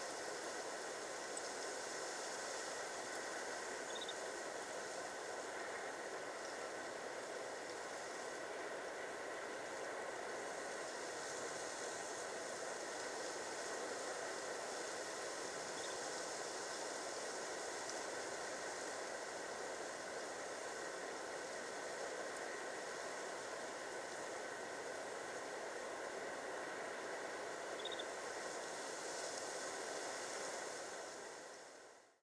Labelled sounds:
Snow Bunting (Plectrophenax nivalis)
- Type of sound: nocturnal flight call